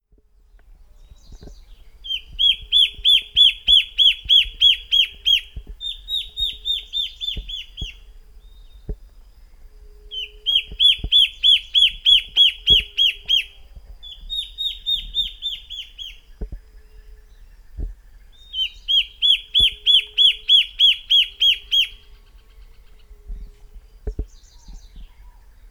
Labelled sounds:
Slender Antbird (Rhopornis ardesiacus)
- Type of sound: song
- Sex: female, male
- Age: adult
- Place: Jequié, Bahia, Brazil
- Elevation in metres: 220
- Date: 2020-02-04 06:00